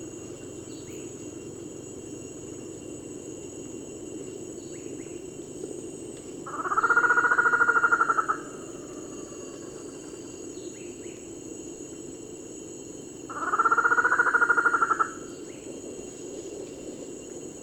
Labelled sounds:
Germain's Peacock-Pheasant (Polyplectron germaini)
- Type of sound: song